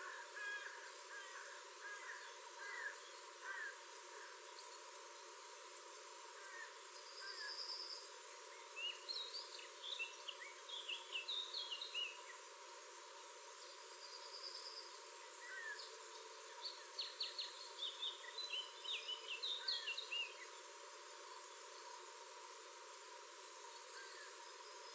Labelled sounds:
Eurasian Blackcap (Sylvia atricapilla)
- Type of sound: song